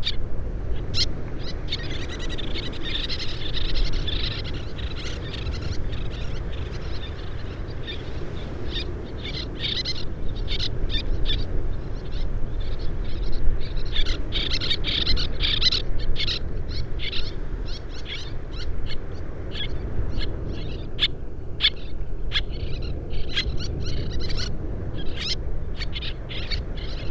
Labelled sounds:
Little Tern (Sternula albifrons)
- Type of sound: flight call